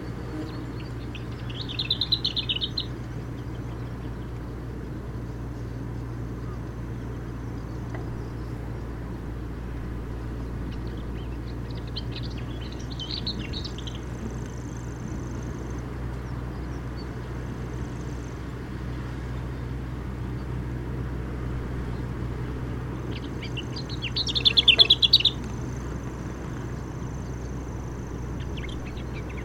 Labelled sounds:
Lesser Whitethroat (Curruca curruca)